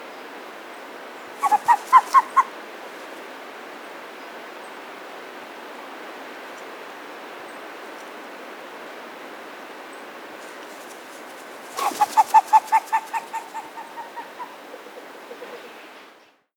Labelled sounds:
Bare-faced Ibis (Phimosus infuscatus)
- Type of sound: flight call
- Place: El Silencio-El Rancho, Cañón del Combeima, Ibagué, Tolima, Colombia
- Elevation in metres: 3000
- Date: 2020-07-19 15:00